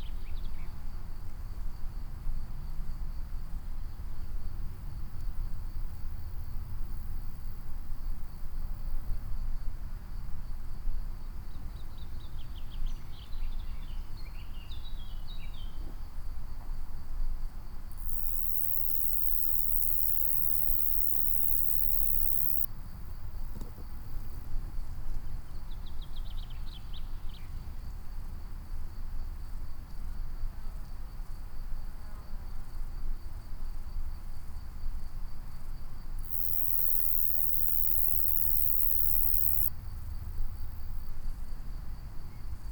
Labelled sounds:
Roesel’s Bush-cricket (Roeseliana roeselii)
- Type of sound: calling song